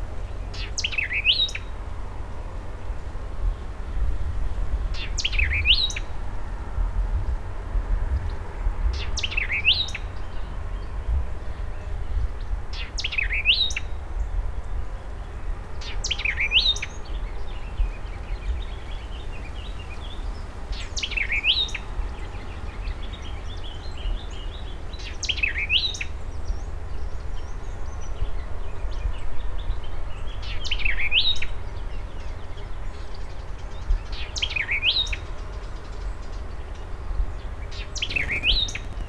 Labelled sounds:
White-eyed Vireo (Vireo griseus)
- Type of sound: song